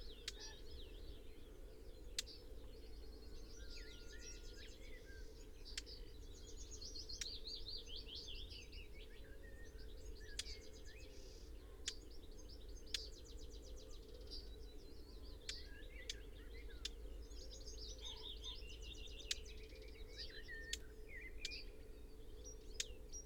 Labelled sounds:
Lesser Whitethroat (Curruca curruca)
- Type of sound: call